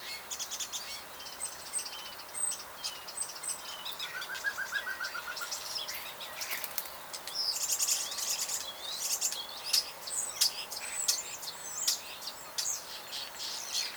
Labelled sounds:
Common Starling (Sturnus vulgaris)